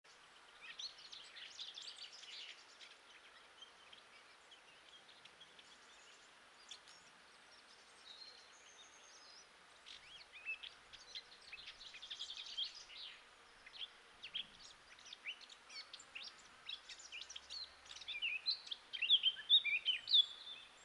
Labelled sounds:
Eurasian Blackcap (Sylvia atricapilla)
- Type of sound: song
- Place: río jándula, sierra de andújar, jaén, andalucía, Spain
- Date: 2017-03-17